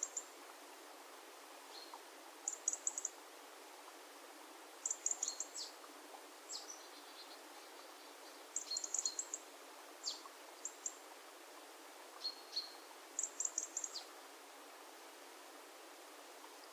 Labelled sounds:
Marsh Tit (Poecile palustris)
- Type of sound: call